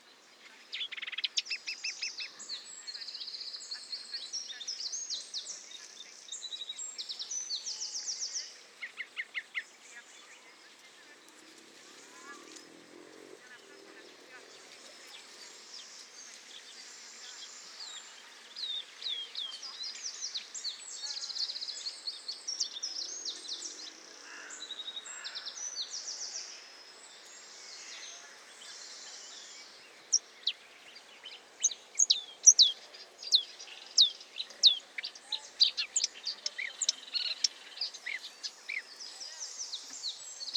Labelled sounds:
Marsh Warbler (Acrocephalus palustris)